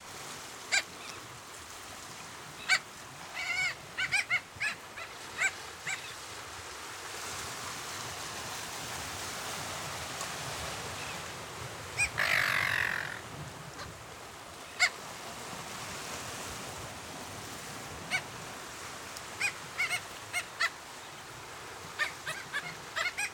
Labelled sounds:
Bridled Tern (Onychoprion anaethetus)
- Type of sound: call
- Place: Wilson Island, Queensland, Australia
- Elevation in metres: 10
- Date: 2007-10-30 14:00
- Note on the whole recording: flock 40 resting on beach